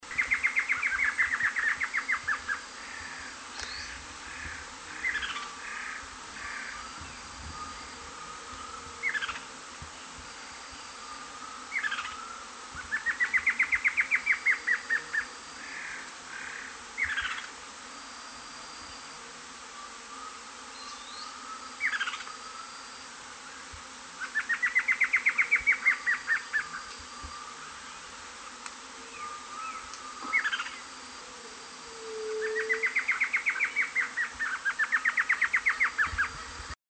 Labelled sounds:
Large-billed Antwren (Herpsilochmus longirostris)
- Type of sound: song
- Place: rio javaés e arredores, Lagoa da Confusão, Tocantins, Brazil
- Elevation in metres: 180
- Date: 2017-07-09 06:30